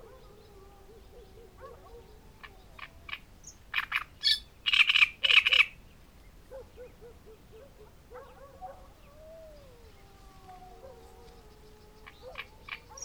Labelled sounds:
Great Reed Warbler (Acrocephalus arundinaceus)
- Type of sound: song